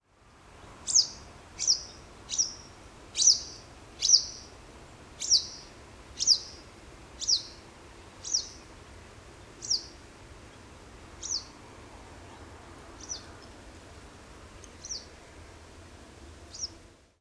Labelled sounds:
Western Yellow Wagtail (Motacilla flava)
- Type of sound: call
- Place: Kåddis, Umeå, Västerbottens län, Sweden
- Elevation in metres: 60
- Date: 2022-08-19 16:00